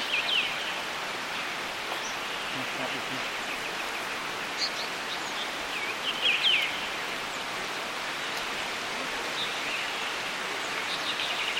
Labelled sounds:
Brown-cheeked Laughingthrush (Trochalopteron henrici)